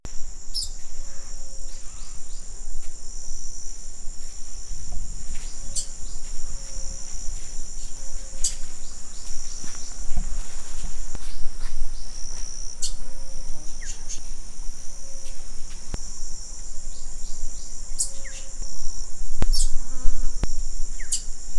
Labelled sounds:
White-naped Seedeater (Sporophila fringilloides)
- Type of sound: call
- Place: Inírida, Guainía, Colombia
- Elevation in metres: 100
- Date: 2018-11-10 06:07